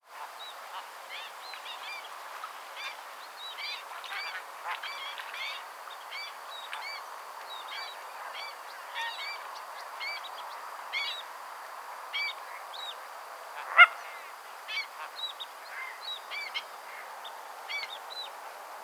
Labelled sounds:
Black-winged Stilt (Himantopus himantopus)
- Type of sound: flight call
- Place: Réserve Naturelle Nationale du Marais d'Orx (near Labenne), Landes, Nouvelle-Aquitaine, France
- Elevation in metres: 0
- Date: 2022-08-13 06:30
- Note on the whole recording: 16 Vögel überfliegend